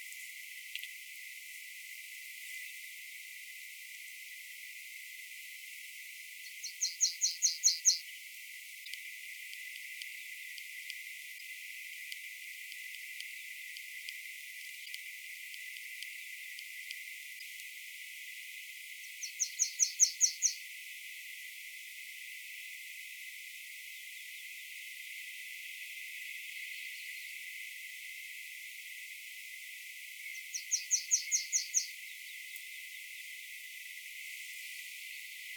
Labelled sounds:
White-capped Bunting (Emberiza stewarti)
- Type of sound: song